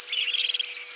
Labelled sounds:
Curlew Sandpiper (Calidris ferruginea)
- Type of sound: call
- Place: Nordfriesland (near Tönning), Schleswig-Holstein, Germany
- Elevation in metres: 0
- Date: 2023-08-20 20:15